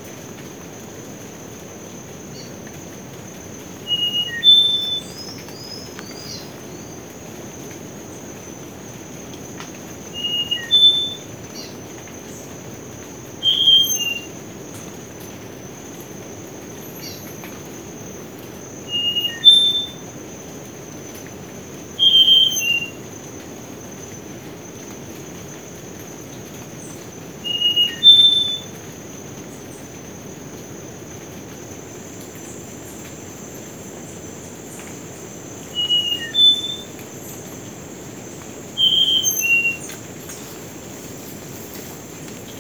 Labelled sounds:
Varied Solitaire (Myadestes coloratus)
- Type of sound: song